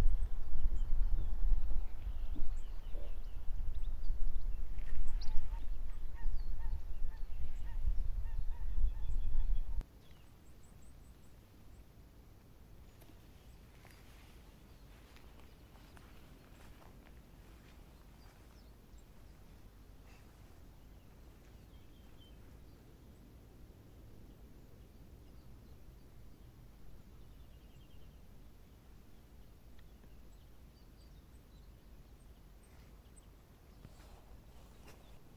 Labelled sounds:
Long-tailed Tit (Aegithalos caudatus)
- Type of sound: call